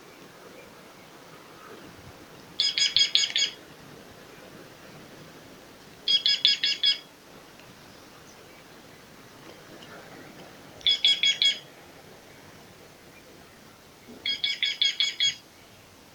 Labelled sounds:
Inca Jay (Cyanocorax yncas)
- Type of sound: call
- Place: Vía la Grita a Las Porqueras, Táchira, Venezuela
- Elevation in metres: 2700
- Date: 2017-04-13 11:27